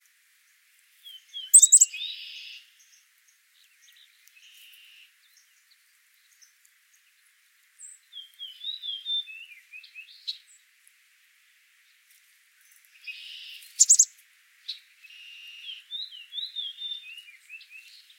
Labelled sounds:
Red Fox Sparrow (Passerella iliaca)
- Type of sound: song
- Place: Oshawa, Durham Regional Municipality, Ontario, Canada
- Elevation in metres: 80
- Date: 2015-04-11 09:00
- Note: Looking to confirm that this is a Fox Sparrow. Singing from dense brush 20ft away. Did not see it but saw 3 Fox Sparrows earlier in the morning. I also think there might be White-throated Sparrow chipping in background